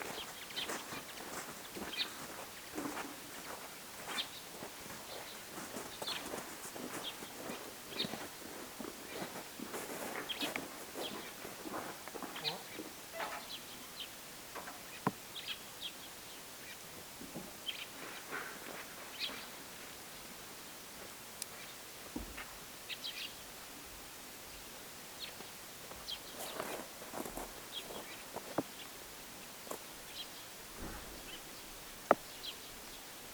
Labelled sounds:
Common Linnet (Linaria cannabina)
- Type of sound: call